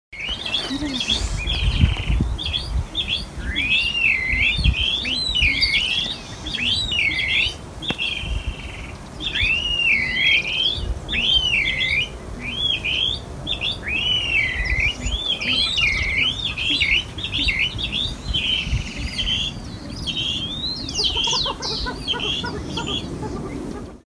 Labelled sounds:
Plumbeous Rail (Pardirallus sanguinolentus)
- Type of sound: call, duet, song
- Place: Tranque La Cadellada, Batuco, Región Metropolitana, Chile
- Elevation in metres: 480
- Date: 2019-10-19 10:00